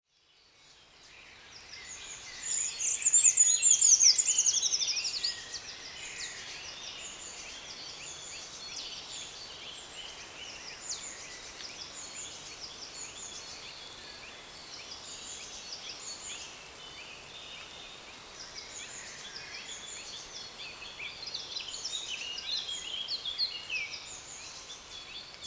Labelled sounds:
Eurasian Treecreeper (Certhia familiaris)
- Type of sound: song
- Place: Naturpark Stromberg-Heuchelberg, Baden-Württemberg, Germany
- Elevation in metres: 360
- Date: 2015-05-04
- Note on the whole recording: Natural interval. Morning in deciduous forest